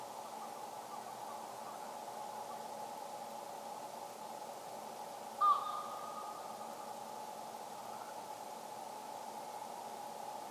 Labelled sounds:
Eurasian Bittern (Botaurus stellaris)
- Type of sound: nocturnal flight call
- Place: Bekemaheerd, Groningen, Groningen, Netherlands
- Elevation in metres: 0
- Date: 2020-04-26 04:00